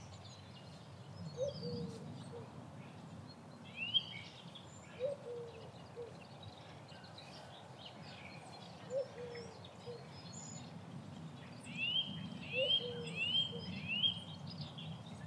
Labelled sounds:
Common Starling (Sturnus vulgaris)